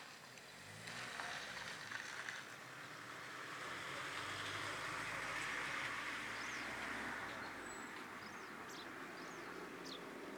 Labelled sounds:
Common Chaffinch (Fringilla coelebs)
- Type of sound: song